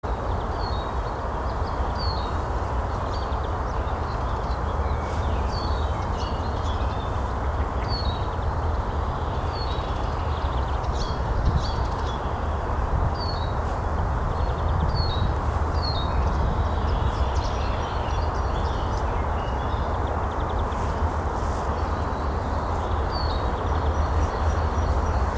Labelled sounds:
Eurasian Siskin (Spinus spinus)
- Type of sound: call
- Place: Cheboksary, gorod Cheboksary, Chuvashia, Russian Federation
- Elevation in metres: 180
- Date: 2017-05-05 09:00